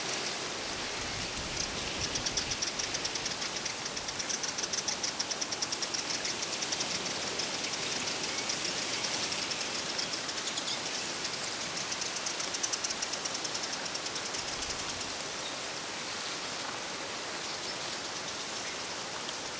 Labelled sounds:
Sardinian Warbler (Curruca melanocephala)
- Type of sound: alarm call